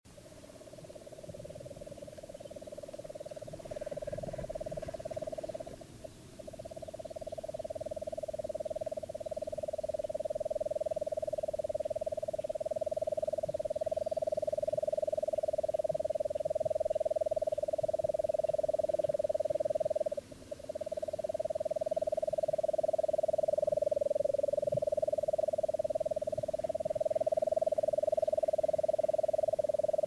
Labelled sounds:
Lesser Nighthawk (Chordeiles acutipennis)
- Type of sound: call, song
- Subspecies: texensis
- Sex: male
- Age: adult
- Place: Mittry Lake, Yuma County, Arizona, United States
- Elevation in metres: 50
- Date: 2021-04-18 05:20
- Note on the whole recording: I think on the ground until the end until flying off with aerial display after 3:27; song with a couple of excited display series after 1:56, 2:16, 3:13; unfortunate distant motorcycle in the second half; display in flight after partial annotation removed at 3:36; some cosmetic editing because of bad mic handling inside my tent; interval shortened at 3:52 for more in flight, very distant, different bird(s), later around 5:28